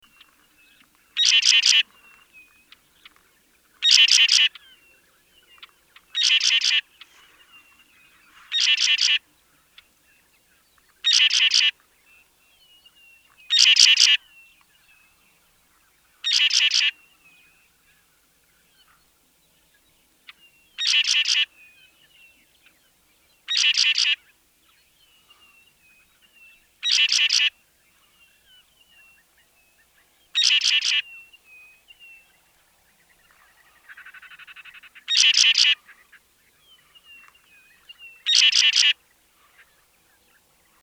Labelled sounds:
Somali Fiscal (Lanius somalicus)
- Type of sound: song
- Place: Aledeghe WIldlife Reserve, Ethiopia
- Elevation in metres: 800
- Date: 2014-12-26 06:50
- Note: natural vocalization; songs from a bird perched on top of a tall tree in an open, over grazed plain